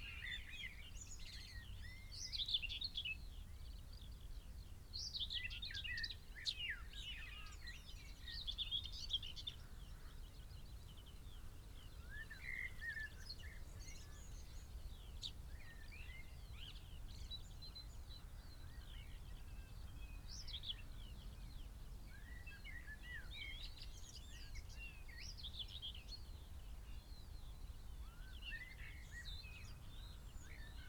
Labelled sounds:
Common Whitethroat (Curruca communis)
- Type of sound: song